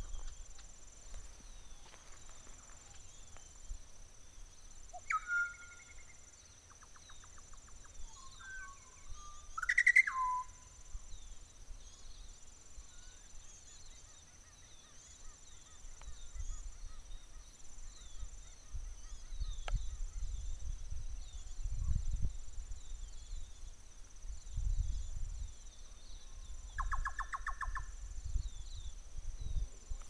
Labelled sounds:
Pied Butcherbird (Cracticus nigrogularis)
- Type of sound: song